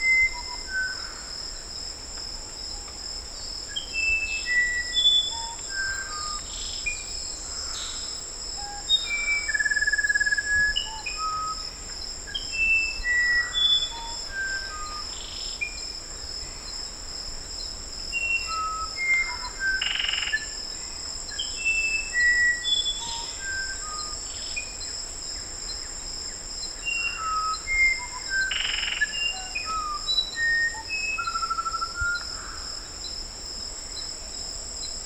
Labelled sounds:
Musician Wren (Cyphorhinus arada)
- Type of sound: song